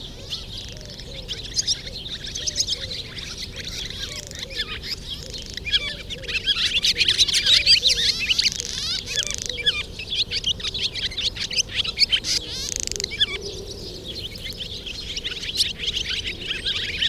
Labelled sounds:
Barn Swallow (Hirundo rustica)